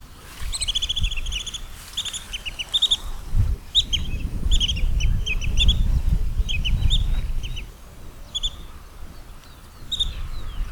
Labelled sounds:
Long-billed Dowitcher (Limnodromus scolopaceus)
- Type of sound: flight call
- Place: Lago San Pablo, Otavalo, Imbabura, Ecuador
- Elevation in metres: 2800
- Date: 2012-03-22 10:30